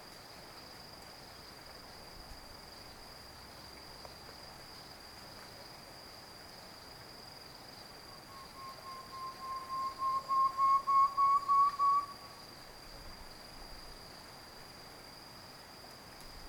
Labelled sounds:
Tepui Antpitta (Myrmothera simplex)
- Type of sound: song